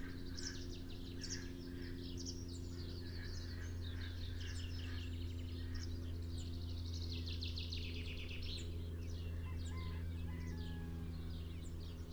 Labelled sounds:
Red Junglefowl (Gallus gallus)
- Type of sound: song